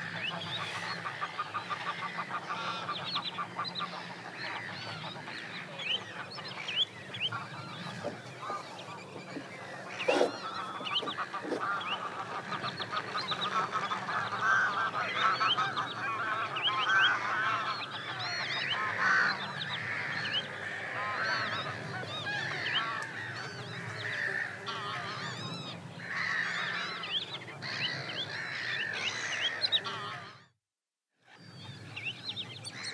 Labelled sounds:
Spotted Redshank (Tringa erythropus)
- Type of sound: call